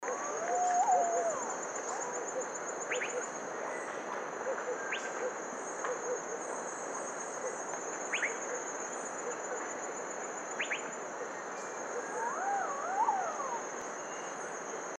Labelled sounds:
Thick-billed Green Pigeon (Treron curvirostra)
- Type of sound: song
- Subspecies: smicrus
- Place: North Siberut, Kepulauan Mentawai, West Sumatra, Indonesia
- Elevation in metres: 50
- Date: 2019-08-24 06:42
- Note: "Barusan Green Pigeon"